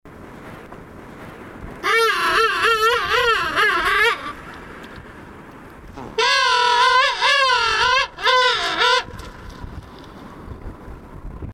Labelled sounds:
King Penguin (Aptenodytes patagonicus)
- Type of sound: call
- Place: St. Andrews Bay, Antarctica
- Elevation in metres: 5
- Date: 2016-04-01 16:30